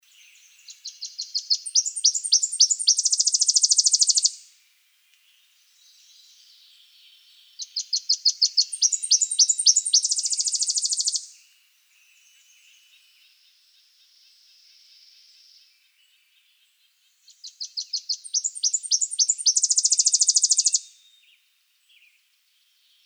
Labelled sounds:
Tennessee Warbler (Leiothlypis peregrina)
- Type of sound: song
- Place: Beaver Lake Recreation Site, Liard Highway Km 10, British Columbia, Canada
- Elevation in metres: 550
- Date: 2014-06-15 04:12
- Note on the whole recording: in the canopy; ID presumed; 3rd recording of this individual